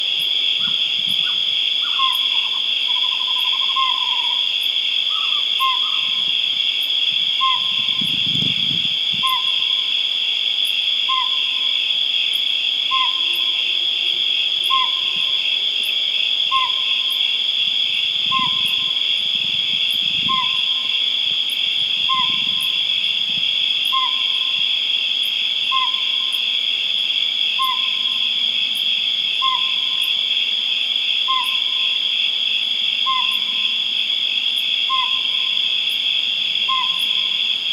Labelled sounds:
Northern Pygmy Owl (Glaucidium californicum)
- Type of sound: alarm call, call
- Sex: female, male
- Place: Red Box to Valley Forge Campground, Angeles National Forest, Los Angeles County, California, United States
- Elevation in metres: 1200
- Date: 2019-08-30 19:54
- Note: Slow pygmy owl toots and rapid western screech owl calls heard shortly after I whistled an imitation of a northern pygmy owl. Habitat: deep in an east-west canyon that partially burned in 2009; numerous canyon live oaks, California sycamores, California Bay, bigleaf maples, bigcone Douglas-firs, and chaparral. Equipment: Sony PCM-M10, Sennheiser ME62, and a Telinga 22 inch parabola